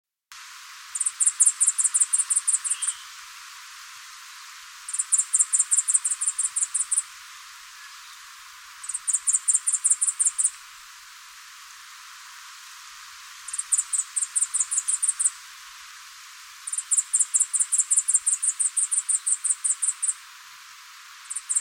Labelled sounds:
Red Fody (Foudia madagascariensis)
- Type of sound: song
- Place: Basin Blanc, Mauritius
- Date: 1995-09-27